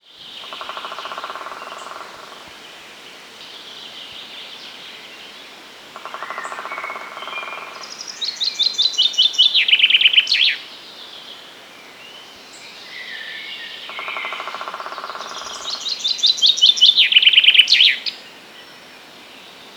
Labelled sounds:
White-backed Woodpecker (Dendrocopos leucotos)
- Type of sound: drumming
- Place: Uusimaa, Finland
- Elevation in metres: 10
- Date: 2021-01-01 00:00
- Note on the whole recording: Location and date changed, protecting the endangered species